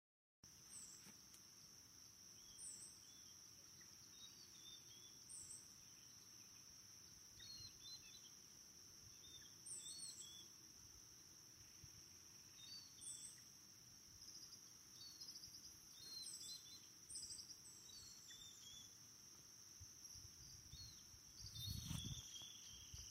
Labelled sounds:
Southern Beardless Tyrannulet (Camptostoma obsoletum)
- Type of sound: call
- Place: Obando, Valle del Cauca, Colombia
- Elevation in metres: 900
- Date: 2020-11-13 06:00
- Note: I'm not quite sure, but it sounds like those strange dawn calls. Recorded in a small patch of forest associated with a small stream. This forest was surrounded by sugar cane